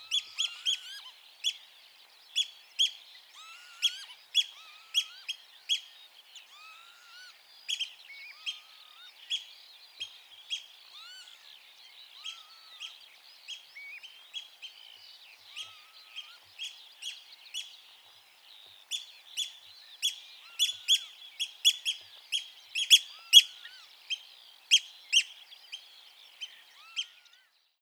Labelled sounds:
Eurasian Oystercatcher (Haematopus ostralegus)
- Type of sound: alarm call